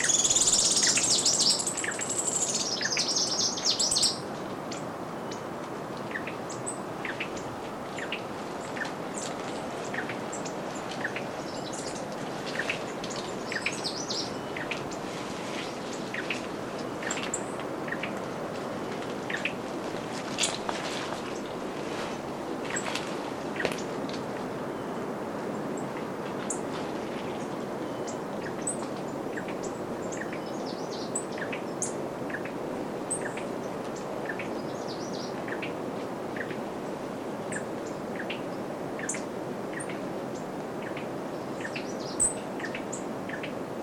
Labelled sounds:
Emerald-bellied Puffleg (Eriocnemis aline)
- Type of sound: song